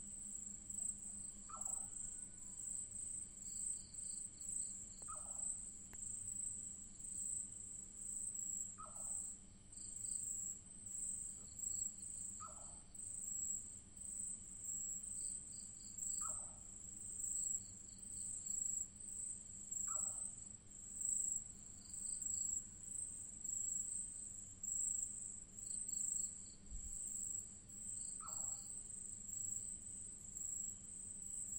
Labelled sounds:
Jerdon's Nightjar (Caprimulgus atripennis)
- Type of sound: call